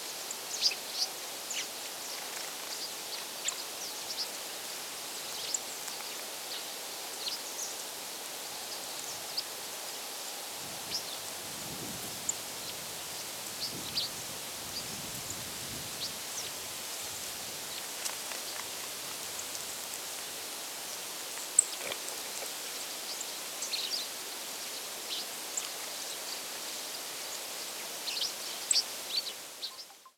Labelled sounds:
Japanese Reed Bunting (Emberiza yessoensis)
- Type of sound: call